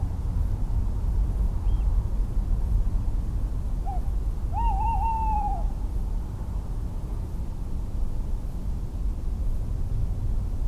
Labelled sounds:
Eurasian Oystercatcher (Haematopus ostralegus)
- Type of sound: nocturnal flight call
- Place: Fléron, Liège, Wallonie, Belgium
- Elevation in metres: 200
- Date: 2022-09-17 01:47